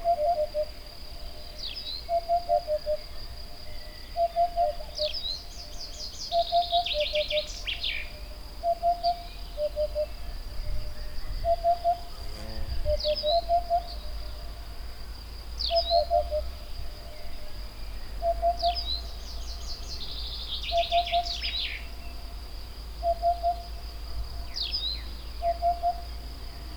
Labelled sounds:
Eurasian Hoopoe (Upupa epops)
- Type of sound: song